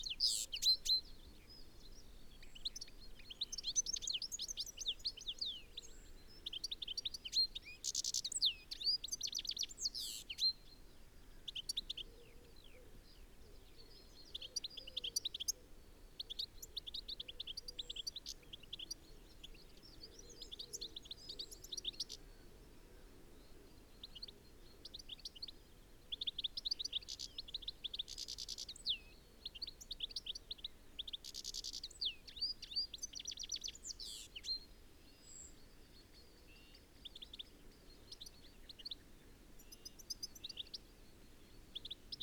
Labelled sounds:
European Goldfinch (Carduelis carduelis)
- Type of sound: call, flight call, song
- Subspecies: carduelis
- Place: Ryedale District (near West Lutton), North Yorkshire, England, United Kingdom
- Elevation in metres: 100
- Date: 2021-07-10 07:33